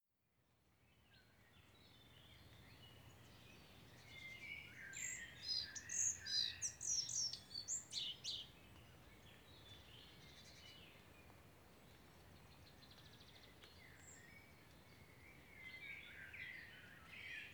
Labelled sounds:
Collared Flycatcher (Ficedula albicollis)
- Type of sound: call, song
- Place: Naturpark Stromberg-Heuchelberg, Baden-Württemberg, Germany
- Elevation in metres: 300
- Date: 2018-05-10 19:36
- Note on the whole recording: Fruit orchard at the edge of a deciduous forest